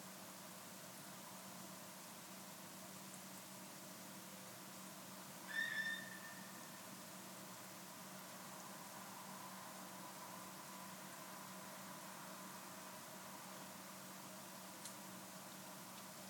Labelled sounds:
Eurasian Curlew (Numenius arquata)
- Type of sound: nocturnal flight call
- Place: La Roche-Derrien, Côtes-d'Armor, Bretagne, France
- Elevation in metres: 10
- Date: 2020-06-17 23:30